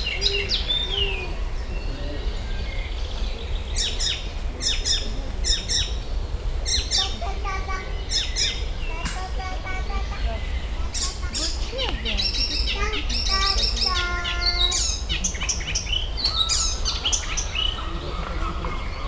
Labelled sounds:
Icterine Warbler (Hippolais icterina)
- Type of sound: song